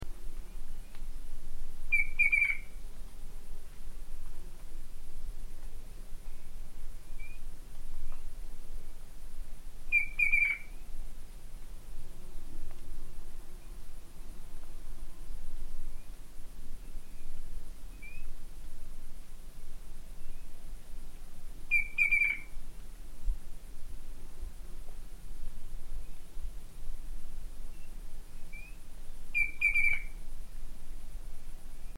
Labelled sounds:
Equatorial Antpitta (Grallaria saturata)
- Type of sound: song
- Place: Cerro Mongus, Carchi, Ecuador
- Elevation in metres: 3300
- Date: 2008-12-05 09:30